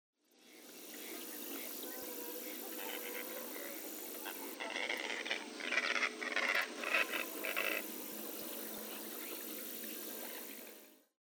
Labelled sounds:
Anhinga (Anhinga anhinga)
- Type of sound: call
- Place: Viera Wetlands, Florida, United States
- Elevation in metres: 10
- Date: 2013-06-21 07:21